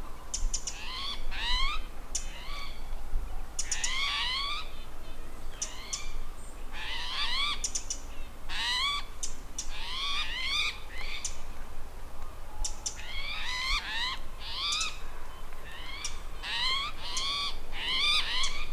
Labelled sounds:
Spotted Towhee (Pipilo maculatus)
- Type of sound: call